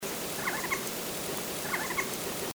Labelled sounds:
Crested Quetzal (Pharomachrus antisianus)
- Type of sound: call
- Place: Camino a las Torres - La Ruidosa, Colombia
- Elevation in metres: 2200
- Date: 2021-01-18 10:30